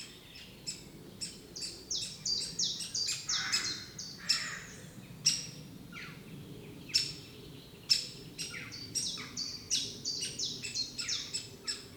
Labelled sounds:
Great Spotted Woodpecker (Dendrocopos major)